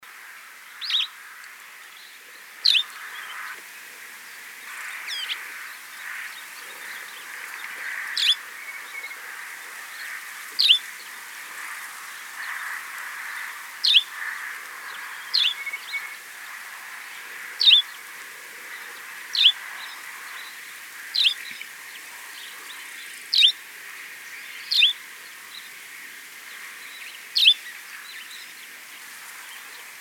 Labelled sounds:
Cape Sparrow (Passer melanurus)
- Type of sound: call
- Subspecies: melanurus
- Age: adult
- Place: Malmesbury, West Coast DC, Western Cape, South Africa
- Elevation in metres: 40
- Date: 2019-10-20 09:29